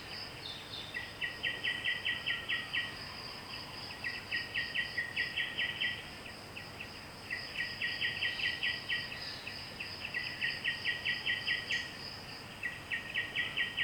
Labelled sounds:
Pin-striped Tit-Babbler (Mixornis gularis)
- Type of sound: song